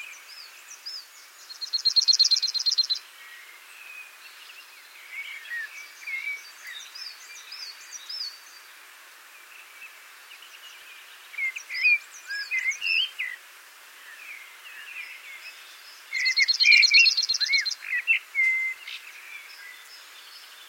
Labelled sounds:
Cirl Bunting (Emberiza cirlus)
- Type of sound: song